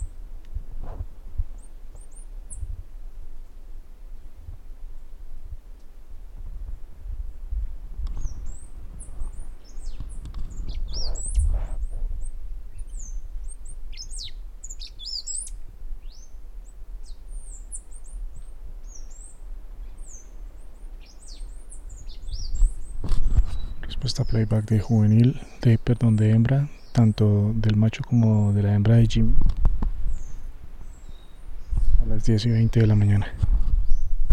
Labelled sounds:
Grey-browed Brushfinch (Arremon assimilis)